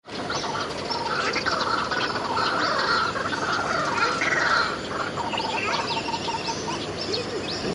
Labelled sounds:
White-breasted Waterhen (Amaurornis phoenicurus)
- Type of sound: call
- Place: Singapore Botanic Gardens, Singapore
- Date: 2009-07-07